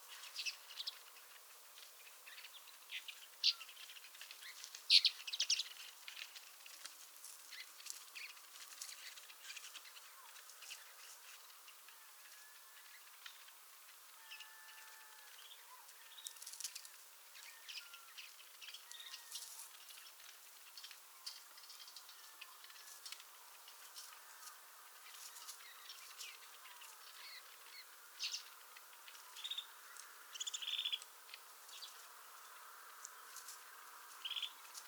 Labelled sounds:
Snow Bunting (Plectrophenax nivalis)